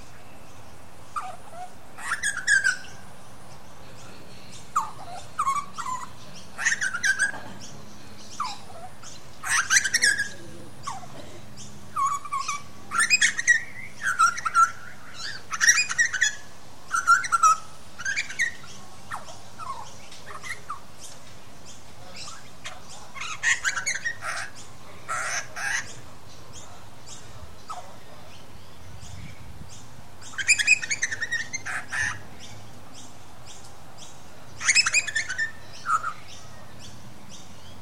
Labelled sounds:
Grey Butcherbird (Cracticus torquatus)
- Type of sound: mimicry?